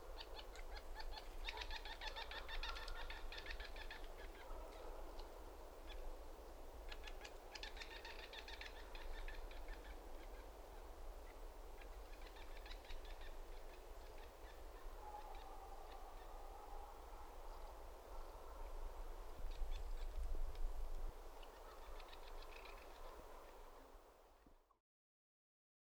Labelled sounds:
Great Spotted Woodpecker (Dendrocopos major)